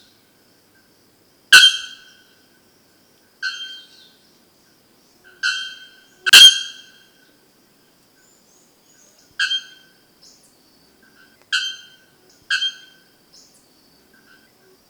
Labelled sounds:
Bare-throated Bellbird (Procnias nudicollis)